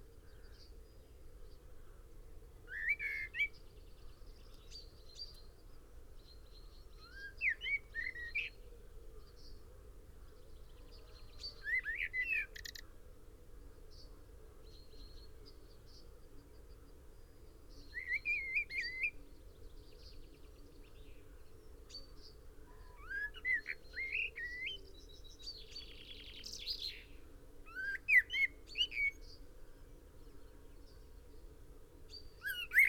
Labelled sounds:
Common Blackbird (Turdus merula)
- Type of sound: song